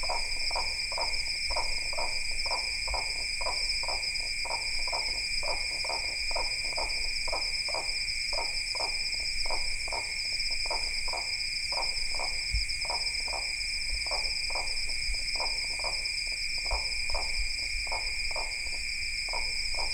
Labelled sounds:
Rote Boobook (Ninox rotiensis)
- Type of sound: song